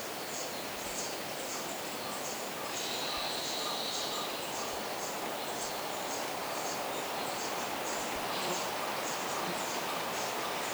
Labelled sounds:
Mountain Trogon (Trogon mexicanus)
- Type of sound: song